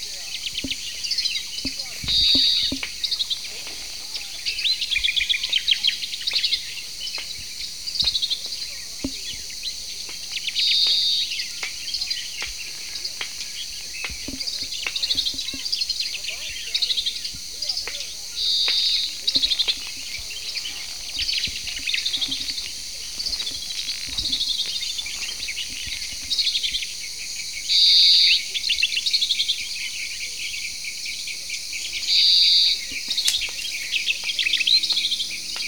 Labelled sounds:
Black-headed Greenfinch (Chloris ambigua)